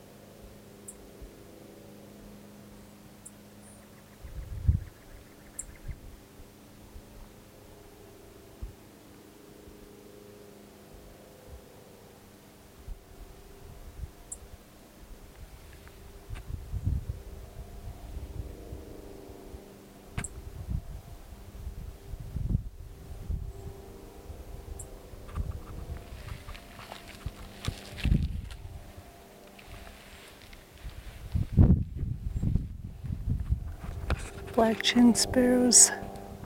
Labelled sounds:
Black-chinned Sparrow (Spizella atrogularis)
- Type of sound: call